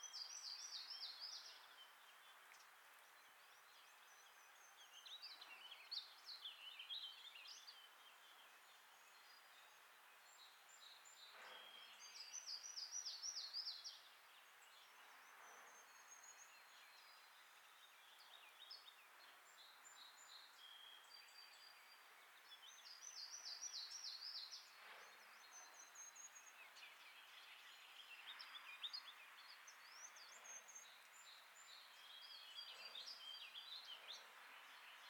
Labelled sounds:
Warbling Vireo (Vireo gilvus)
- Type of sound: song